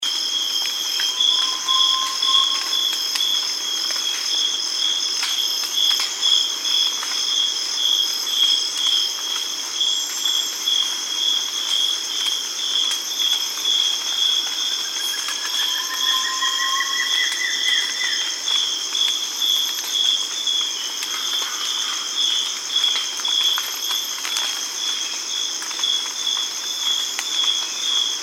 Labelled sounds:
Tapajos Antpitta (Myrmothera subcanescens)
- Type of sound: song
- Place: Parque Nacional da Amazônia, Brazil
- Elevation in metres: 90
- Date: 2000-09-07 06:12
- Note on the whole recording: terra firme forest - two cuts, natural and after playback